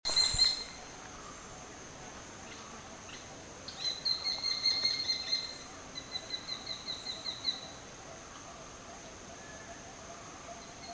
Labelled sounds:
Heart-spotted Woodpecker (Hemicircus canente)
- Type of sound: call, flight call, song
- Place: Cotigao WLS Goa, India
- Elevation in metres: 20
- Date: 2017-02-18 16:30